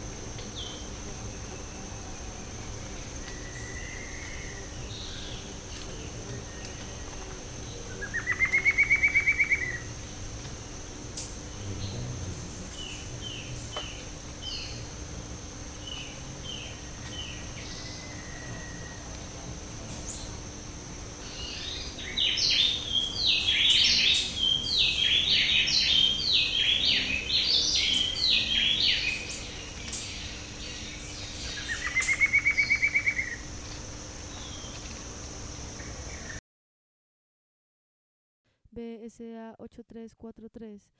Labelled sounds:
Rusty-breasted Antpitta (Grallaricula ferrugineipectus)